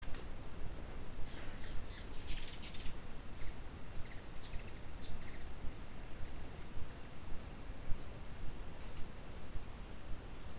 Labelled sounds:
Ruby-throated Hummingbird (Archilochus colubris)
- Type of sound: call
- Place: Monteverde, Provincia de Guanacaste, Costa Rica
- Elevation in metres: 1600
- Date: 2017-01-14 14:30